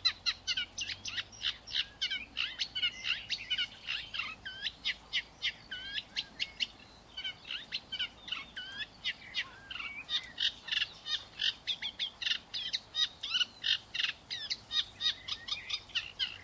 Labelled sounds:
Eurasian Reed Warbler (Acrocephalus scirpaceus)
- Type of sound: song